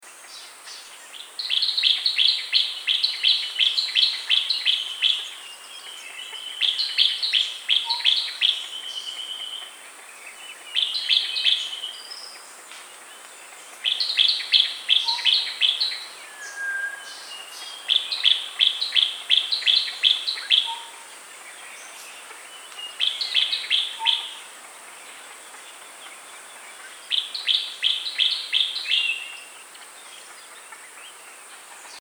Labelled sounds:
Brown-headed Apalis (Apalis alticola)
- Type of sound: song
- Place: Chowo Forest patch, Nyika NP, Malawi
- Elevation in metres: 2200
- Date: 2015-12-02 10:15